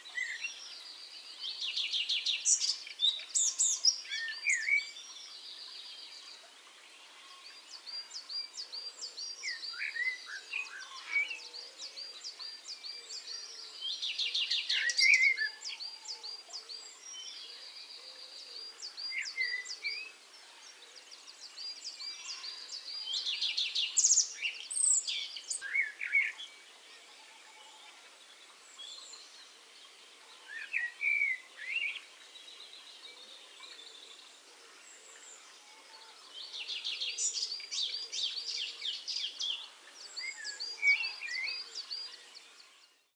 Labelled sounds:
Common Redstart (Phoenicurus phoenicurus)
- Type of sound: song